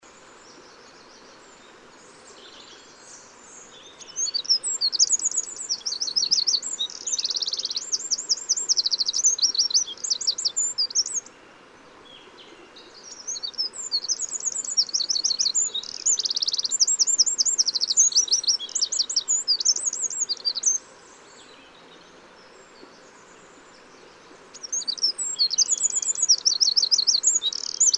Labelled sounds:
Eurasian Wren (Troglodytes troglodytes)
- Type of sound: song
- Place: El Baix Llobregat (near Abrera), Barcelona, Catalunya, Spain
- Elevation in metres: 90
- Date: 2020-03-01 09:00